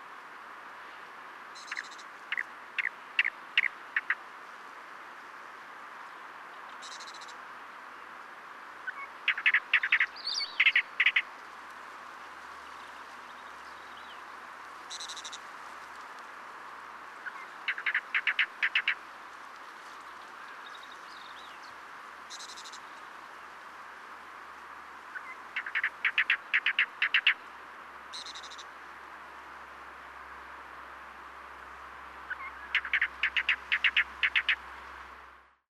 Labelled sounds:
Chilean Mockingbird (Mimus thenca)
- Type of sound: song